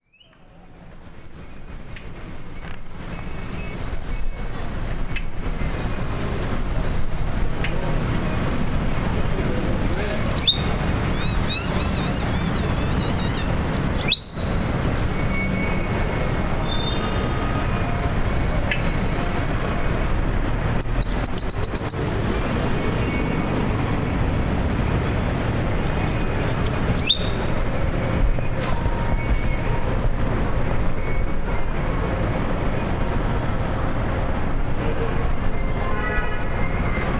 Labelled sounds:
Great-tailed Grackle (Quiscalus mexicanus)
- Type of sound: call
- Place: Plaza Herrera, Panamá, Panamá, Panama
- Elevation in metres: 20
- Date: 2016-10-29 14:00